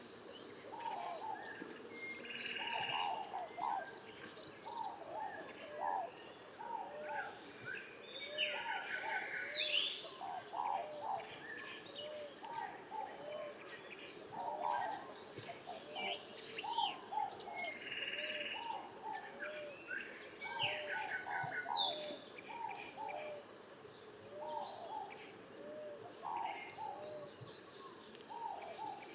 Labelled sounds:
Inca Dove (Columbina inca)